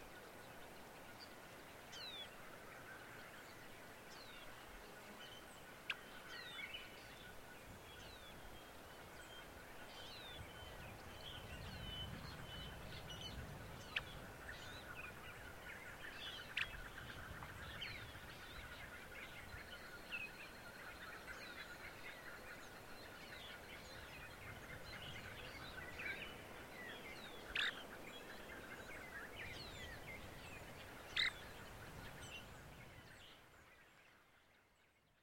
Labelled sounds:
Blue-breasted Bee-eater (Merops variegatus)
- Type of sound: call